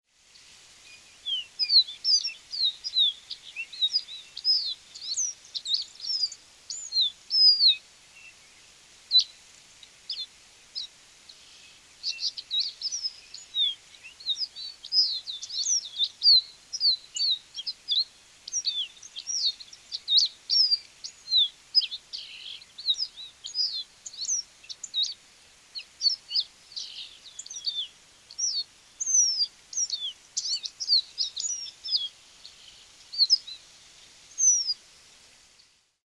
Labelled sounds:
Rufous-rumped Seedeater (Sporophila hypochroma)
- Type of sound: Song
- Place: Alrededores de San Javier (12 km al W)_Santa Fe, Argentina
- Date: 2004-11-24